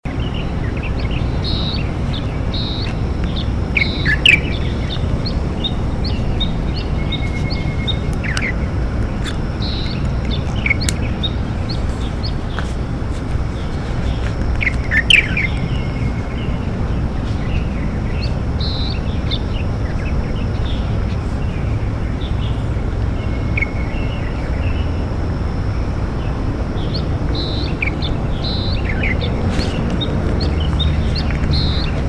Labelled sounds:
Black Bulbul (Hypsipetes leucocephalus)
- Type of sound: Song
- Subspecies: nigerrimus
- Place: Shenkeng, Taipei County, Taiwan
- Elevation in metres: 30
- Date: 2008-04-14 6:36